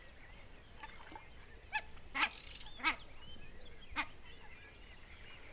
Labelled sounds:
Great Crested Grebe (Podiceps cristatus)
- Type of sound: call
- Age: adult
- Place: Arrondissement de Châlons-en-Champagne (near Belval-en-Argonne), Marne, Grand Est, France
- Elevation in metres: 160
- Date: 2022-05-31 21:26